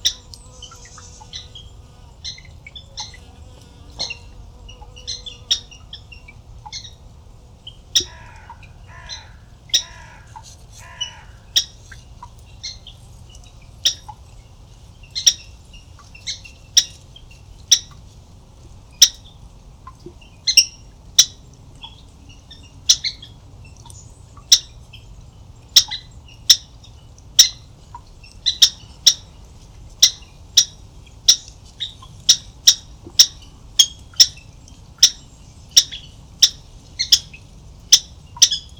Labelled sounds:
Water Rail (Rallus aquaticus)
- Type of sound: call